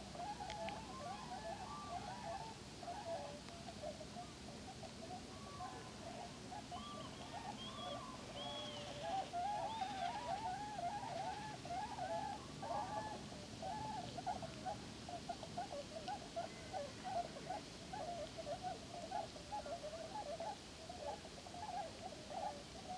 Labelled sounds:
Tundra Swan (Cygnus columbianus)
- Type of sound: nocturnal flight call